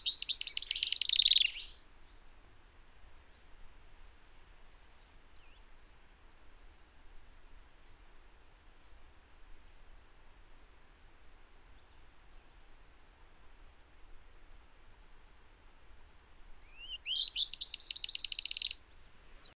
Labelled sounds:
Rusty-fronted Canastero (Asthenes ottonis)
- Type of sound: song